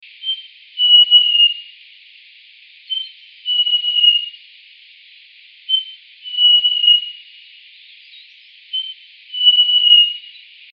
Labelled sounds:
Mountain Mouse-warbler (Origma robusta)
- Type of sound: song
- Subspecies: peninsularis
- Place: Arfak Mountains, Indonesia
- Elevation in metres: 1600
- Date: 2009-08-08